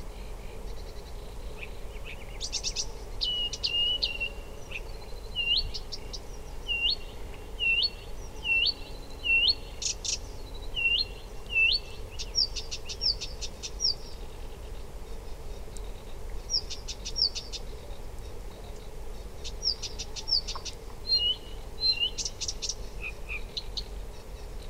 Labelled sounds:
Blyth's Reed Warbler (Acrocephalus dumetorum)